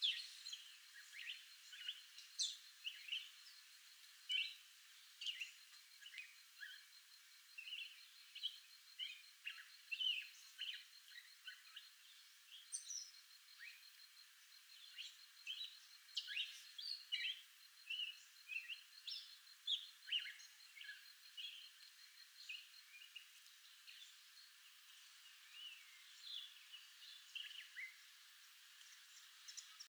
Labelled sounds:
Black-headed Grosbeak (Pheucticus melanocephalus)
- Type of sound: subsong